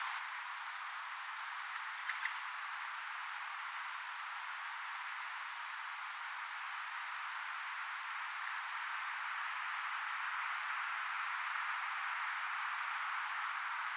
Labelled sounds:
Mistle Thrush (Turdus viscivorus)
- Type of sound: alarm call
- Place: Augsburg, Haunstetten-Ost, Siebentischwald, Germany
- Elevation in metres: 500
- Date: 2015-12-30 13:00
- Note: in mixed forest -- sound was trapped >> (the two notes call at the begining is from Turdus pilaris!)